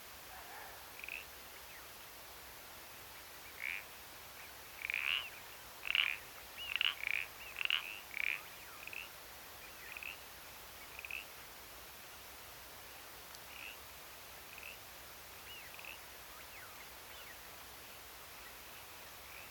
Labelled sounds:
Iberian parsley frog (Pelodytes ibericus)
- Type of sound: advertisement call